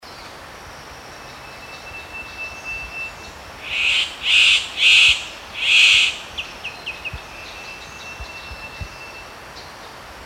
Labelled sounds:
Greater Lophorina (Lophorina superba)
- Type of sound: call
- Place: 1 km N 'Warili Lodge', below Tari Gap, Southern Highlands, Papua New Guinea
- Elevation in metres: 1950
- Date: 2006-12-26 11:00
- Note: Identified by ES. Originally thought to be Parotia lawesii. Tape ref. A 97-98